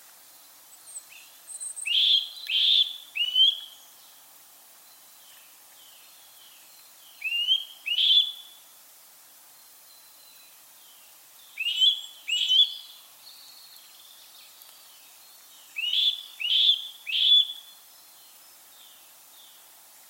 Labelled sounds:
Eurasian Nuthatch (Sitta europaea)
- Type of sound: call
- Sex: female
- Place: Heiligenberg (Heidelberg), Karlsruhe, Baden-Württemberg, Germany
- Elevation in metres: 440
- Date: 2021-03-30 09:38